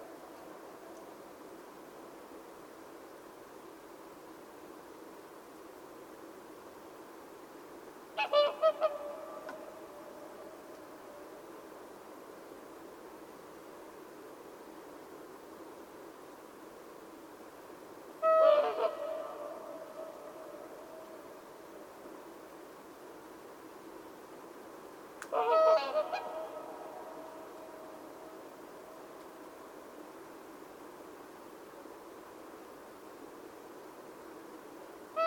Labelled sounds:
Whooper Swan (Cygnus cygnus)